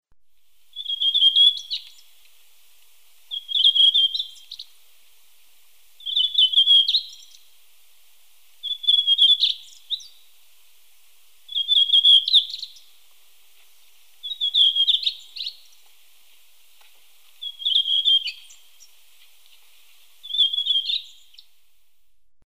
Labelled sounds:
Glossy-black Thrush (Turdus serranus)
- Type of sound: song
- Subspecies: fuscobrunneus
- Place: Pichincha: Mindo area, Ecuador
- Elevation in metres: 1600